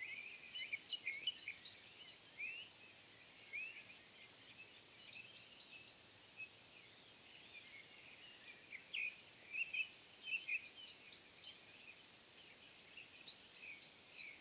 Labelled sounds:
Common Grasshopper Warbler (Locustella naevia)
- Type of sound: song